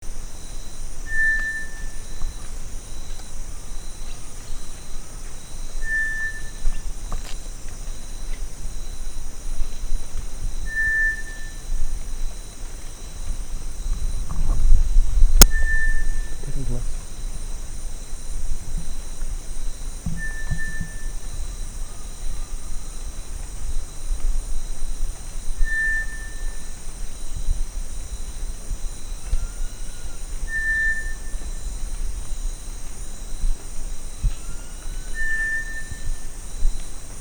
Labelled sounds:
Cinereous Tinamou (Crypturellus cinereus)
- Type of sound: song
- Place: Ramal Seringal Cachoeira, Xapuri, Acre, Brazil
- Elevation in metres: 260
- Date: 2013-06-23 08:30